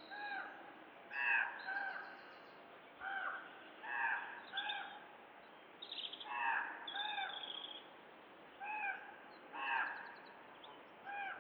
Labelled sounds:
Northern Raven (Corvus corax)
- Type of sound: begging call